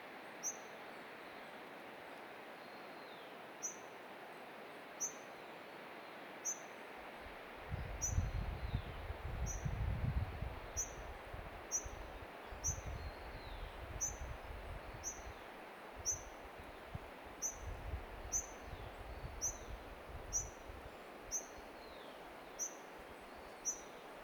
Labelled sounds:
Taiwan Rosefinch (Carpodacus formosanus)
- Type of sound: call
- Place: Shei-Pa National Park, Miaoli County, Taiwan Province, Taiwan
- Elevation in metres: 2000
- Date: 2019-04-11 09:52
- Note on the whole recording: Edited: High pass 245Hz, 20db/decade; Amplify 15db